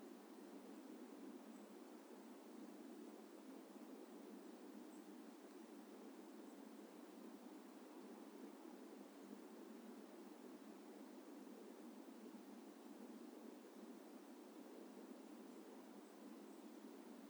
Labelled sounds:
Goldcrest (Regulus regulus)
- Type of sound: call